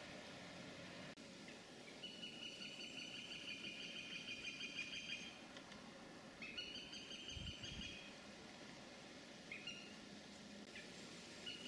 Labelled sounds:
Northern Goshawk (Accipiter gentilis)
- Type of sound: call